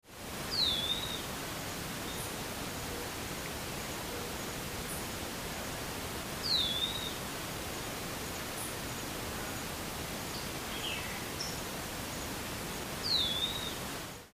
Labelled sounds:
Greenish Elaenia (Myiopagis viridicata)
- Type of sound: song
- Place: Lamanai Outpost Lodge, Belize
- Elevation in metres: 20
- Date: 2011-03-30
- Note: 'Cheese Whiz' song